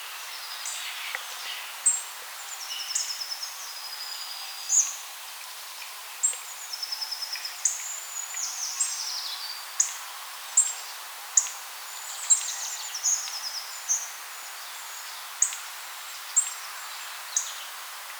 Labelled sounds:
Hawfinch (Coccothraustes coccothraustes)
- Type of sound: call, flight call
- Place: Lachaussée, Meuse, Grand Est, France
- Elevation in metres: 220
- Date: 2019-02-17 09:00